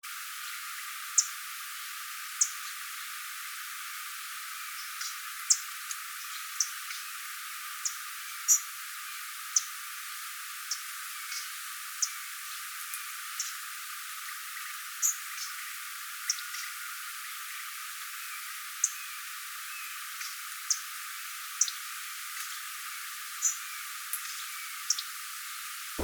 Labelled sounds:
Yellowhammer (Emberiza citrinella)
- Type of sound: call
- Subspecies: citrinella
- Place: Staroye Kotyakovo, Batyrevskiy rayon, Chuvash Republic, Russian Federation
- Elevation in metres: 90
- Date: 2014-07-26 10:00